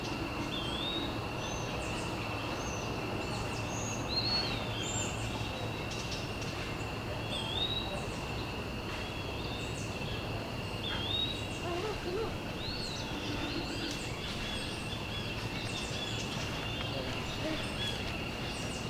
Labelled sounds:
Eastern Wood Pewee (Contopus virens)
- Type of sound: song
- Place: Reserva del Merendón, Sendero de la Coca Cola. San Pedro Sula, Cortés, Honduras
- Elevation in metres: 360
- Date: 2014-05-01 09:30